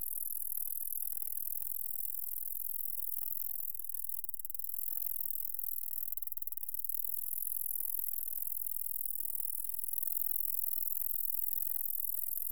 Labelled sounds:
Large Saw-tailed Bush-cricket (Polysarcus denticauda)
- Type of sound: ? calling song
- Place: (Haut Garonne); Pic de l’Escalette above Boutx, 11-VIII-2020 - loc, France
- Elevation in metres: 2
- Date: 2020-08-11 11:58